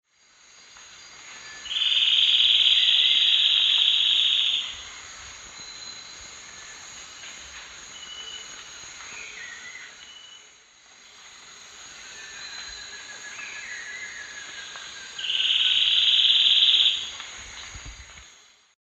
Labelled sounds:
Chestnut-belted Gnateater (Conopophaga aurita)
- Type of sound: song
- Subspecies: occidentalis
- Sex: male
- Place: Sucumbíos: 'La Selva Jungle Lodge', n bank Río Napo, Ecuador
- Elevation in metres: 220